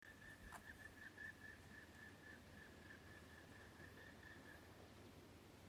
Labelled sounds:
Black Woodpecker (Dryocopus martius)
- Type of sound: call
- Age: adult
- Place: Värmdö, Stockholms län, Sweden
- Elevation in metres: 30
- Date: 2021-07-09 14:18
- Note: Clear-felled area with big pines on rocky ground